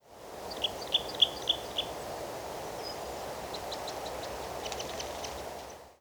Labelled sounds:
Red Crossbill (Loxia curvirostra)
- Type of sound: call, song
- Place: Pozantı, Adana, Turkey
- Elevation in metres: 1700
- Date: 2020-12-19 16:20